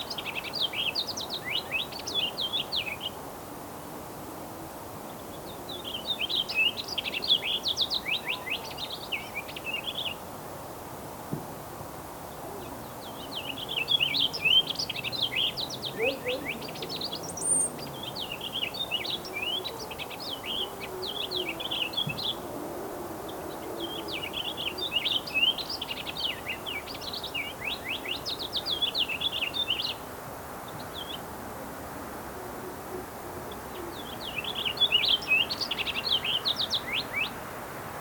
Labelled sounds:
Purple Finch (Haemorhous purpureus)
- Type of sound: song